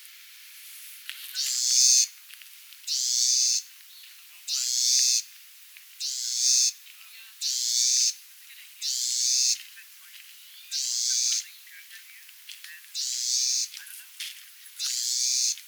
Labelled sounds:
Bewick's Wren (Thryomanes bewickii)